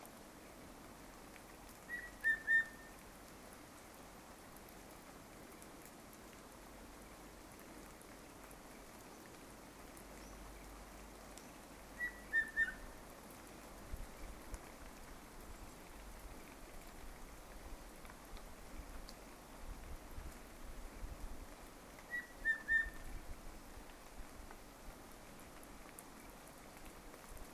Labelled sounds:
Bay Antpitta (Grallaria capitalis)
- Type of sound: song
- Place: below Carpish Tunnel track, Huanuco, Peru
- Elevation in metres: 2675
- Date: 2011-04-07 16:34
- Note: Natural song. Distance to mic. 20m. Same individual